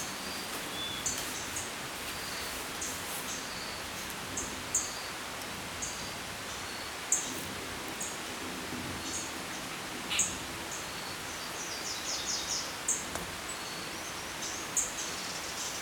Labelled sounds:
Slate-throated Whitestart (Myioborus miniatus)